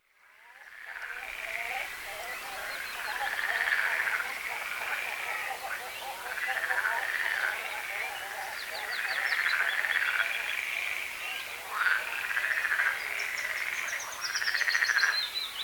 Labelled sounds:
Pool Frog (Pelophylax lessonae)
- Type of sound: advertisement call
- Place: Castricum, Bergen, Noord-Holland, Netherlands
- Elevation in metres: 10
- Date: 2002-05-31 11:00